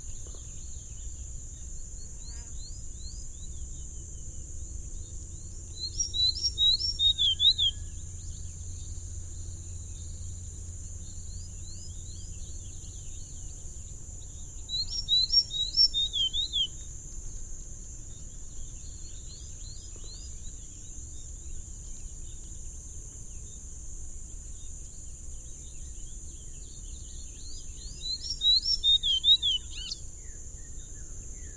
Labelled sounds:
Morelet's Seedeater (Sporophila morelleti)
- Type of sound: song